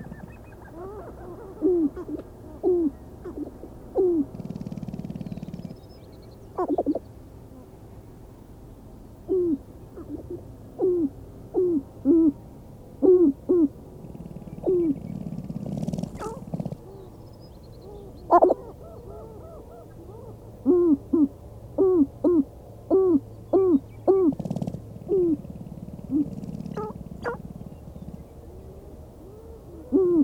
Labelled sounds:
Sharp-tailed Grouse (Tympanuchus phasianellus)